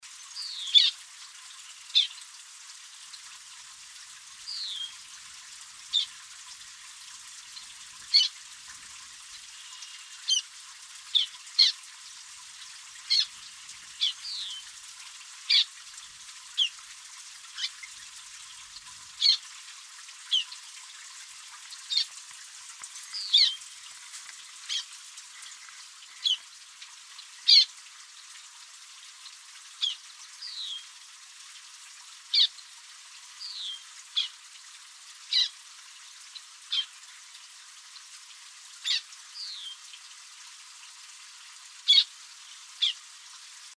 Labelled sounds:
Virginia Rail (Rallus limicola)
- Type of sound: call, one-parted squeaks
- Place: Houghton Lake WRA--Boardwalk, Roscommon County, Michigan, United States
- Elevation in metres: 340
- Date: 2016-06-23 10:00
- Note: More than one bird around, probably adult with juveniles. Same birds as XC329033. Editing: High-pass filter, cutoff frequency 1kHz, some amplification. Equipment: Olympus WS-822 digital recorder with Audio-technica ATR 6550 shotgun